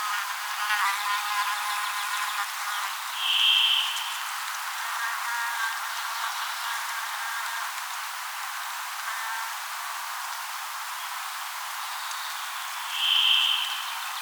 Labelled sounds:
Brambling (Fringilla montifringilla)
- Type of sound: call